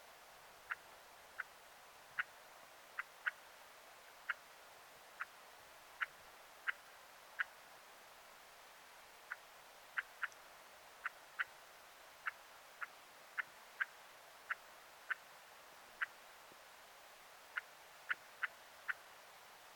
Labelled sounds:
European Nightjar (Caprimulgus europaeus)